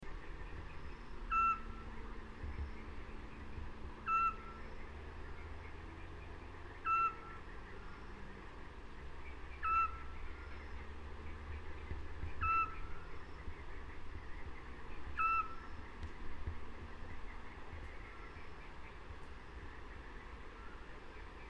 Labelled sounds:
Eurasian Scops Owl (Otus scops)
- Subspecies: scops
- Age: adult
- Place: Aléria, Haute-Corse, Corse, France
- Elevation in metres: 0
- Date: 2019-07-07 22:30